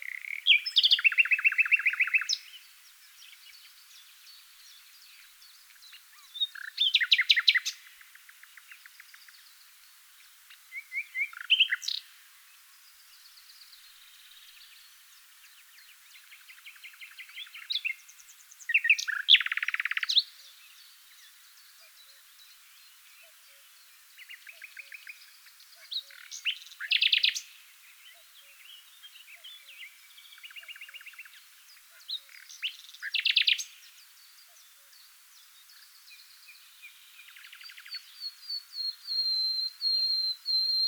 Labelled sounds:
Common Nightingale (Luscinia megarhynchos)
- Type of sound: song